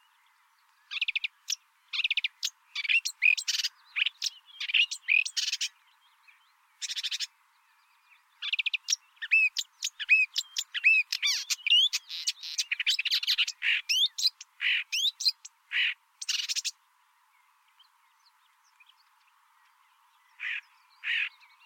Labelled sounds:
Marsh Warbler (Acrocephalus palustris)
- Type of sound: song